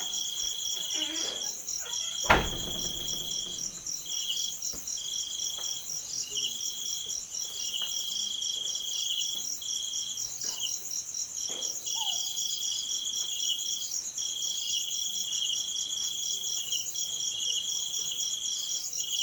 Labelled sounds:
Collared Scops Owl (Otus lettia)
- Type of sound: song